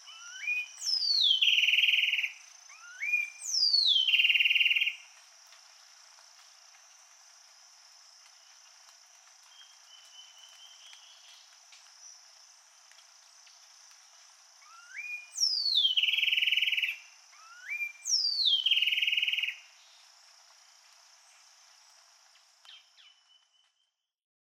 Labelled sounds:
Coraya Wren (Pheugopedius coraya)
- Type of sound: song